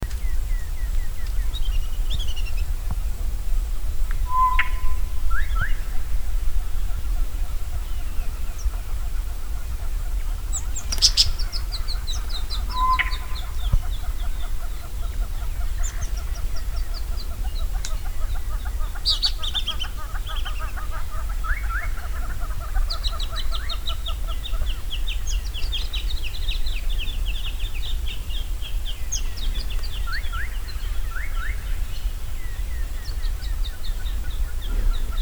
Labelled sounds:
Red-backed Mousebird (Colius castanotus)
- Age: adult
- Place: Benguela (near Civite), Benguela, Benguela, Angola
- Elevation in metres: 550
- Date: 2021-09-08 08:00